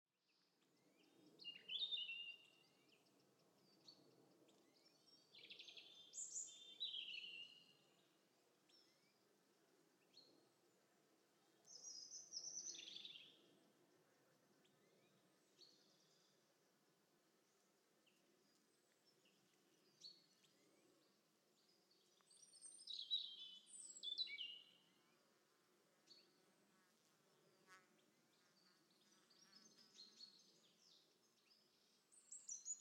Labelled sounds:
European Robin (Erithacus rubecula)
- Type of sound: song
- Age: adult
- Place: Baix Camp (near Vilaplana), Tarragona, Catalunya, Spain
- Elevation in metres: 950
- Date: 2021-06-20 19:00